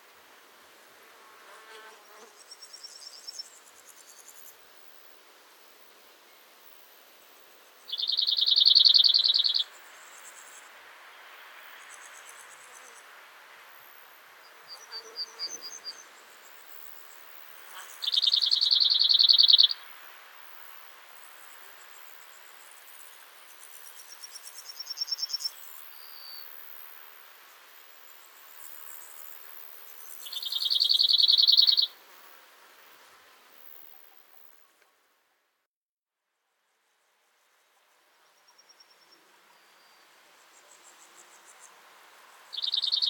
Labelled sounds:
Cirl Bunting (Emberiza cirlus)
- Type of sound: song